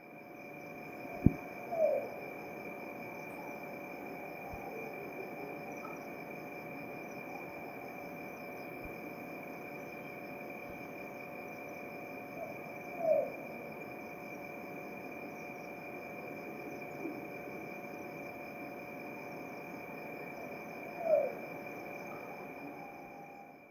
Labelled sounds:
Northern White-faced Owl (Ptilopsis leucotis)
- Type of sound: song
- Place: Almadies, Ngor, Dakar, Senegal
- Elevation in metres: 10
- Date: 2017-09-23 23:00
- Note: Fairly distant, substantially increased in volume